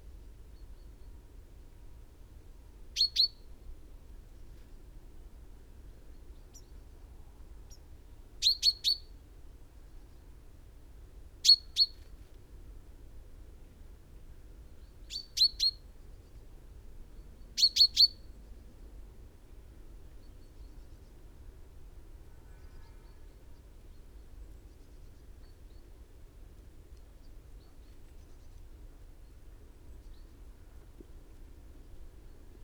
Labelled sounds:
Common Chaffinch (Fringilla coelebs)
- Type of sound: call